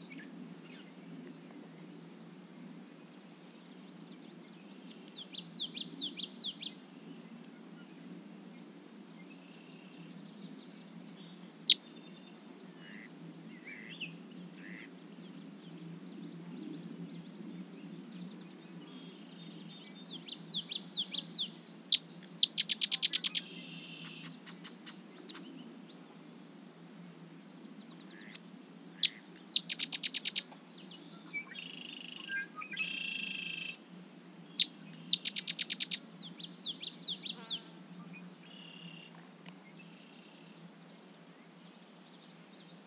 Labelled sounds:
Sedge Wren (Cistothorus stellaris)
- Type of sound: song